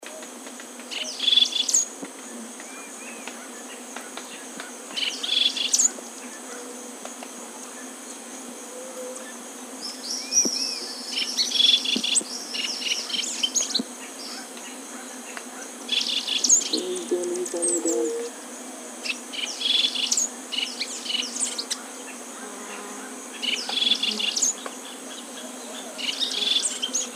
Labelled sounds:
Fulvous-vented Euphonia (Euphonia fulvicrissa)
- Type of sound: song
- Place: RNA El Paujil, Serrania de las Quinchas, Santander, Colombia
- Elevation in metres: 200
- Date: 2007-06-11 15:55